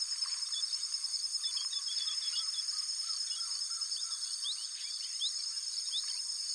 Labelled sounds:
Hooded Mannikin (Lonchura spectabilis)
- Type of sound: call
- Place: Waibu, Jayapura, Papua, Indonesia
- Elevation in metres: 90
- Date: 2017-09-24 06:30